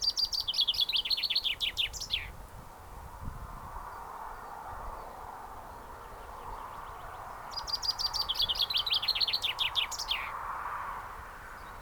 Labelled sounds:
Common Chaffinch (Fringilla coelebs)
- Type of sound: song